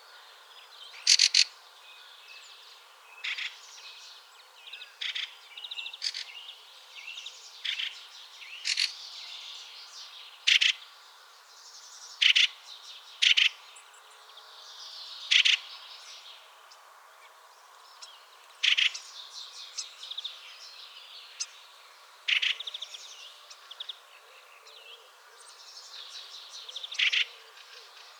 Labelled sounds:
Fieldfare (Turdus pilaris)